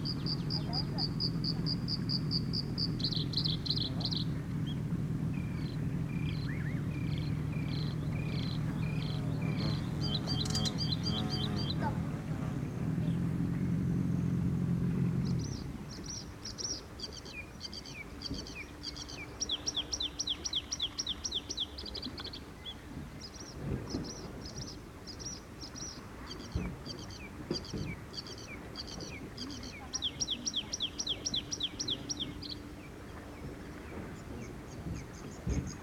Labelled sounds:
Bluethroat (Luscinia svecica)
- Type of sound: song